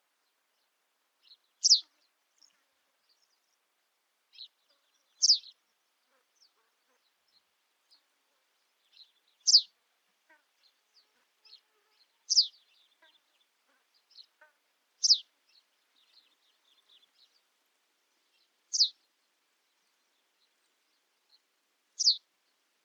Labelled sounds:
Pallas's Reed Bunting (Emberiza pallasi)
- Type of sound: call